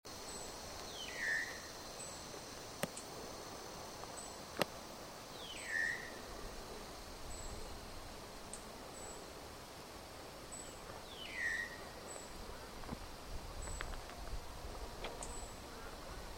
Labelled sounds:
Long-tailed Myna (Mino kreffti)
- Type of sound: call
- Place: Mt Austen, Guadalcanal, Solomon Islands
- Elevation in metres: 380
- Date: 2014-09-19 09:30
- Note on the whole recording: Calling from a tree by the track